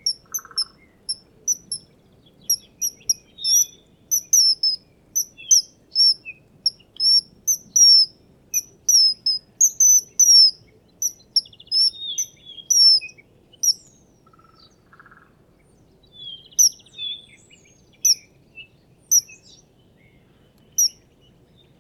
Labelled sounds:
Common Kingfisher (Alcedo atthis)